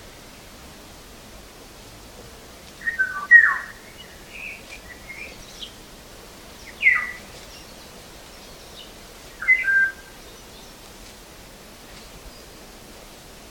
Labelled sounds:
Eurasian Golden Oriole (Oriolus oriolus)
- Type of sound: song